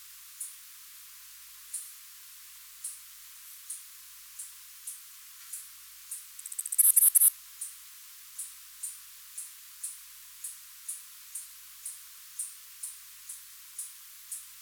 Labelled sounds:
Uromenus maroccanus
- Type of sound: calling song
- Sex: male
- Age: adult
- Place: Algeciras/Cadiz?, Sierra del Nino NW Algeciras, Spain
- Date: 1984-08-28 23:30
- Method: studio recording
- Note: Filename: urmr8407.wav; tape no.: U41/84g; oder CH0654-5